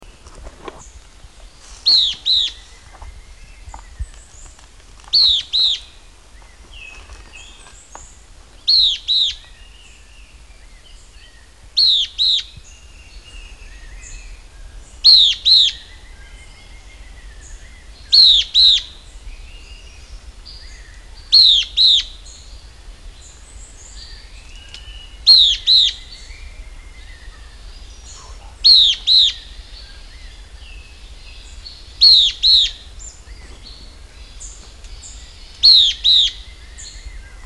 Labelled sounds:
Euler's Flycatcher (Lathrotriccus euleri)
- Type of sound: call
- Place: Sendero Tres Picos, Parque Nacional do Itatiaia, Itatiaia, Rio de Janeiro, Brazil
- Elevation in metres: 850
- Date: 2001-10-19 09:00